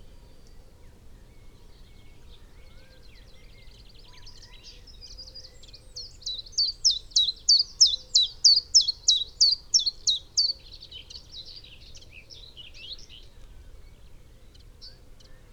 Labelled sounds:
Common Chiffchaff (Phylloscopus collybita)